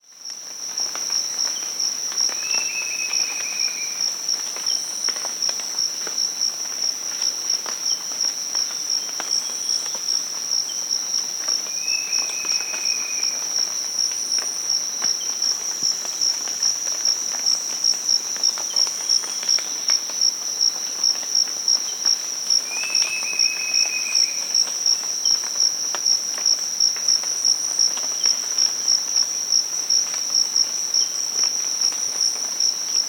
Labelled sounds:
Curve-billed Scythebill (Campylorhamphus procurvoides)
- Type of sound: song
- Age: adult
- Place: Porto Alegre camp -- Biological Dynamics of Forest Fragments Project, Brazil
- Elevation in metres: 120
- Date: 2018-07-20 05:55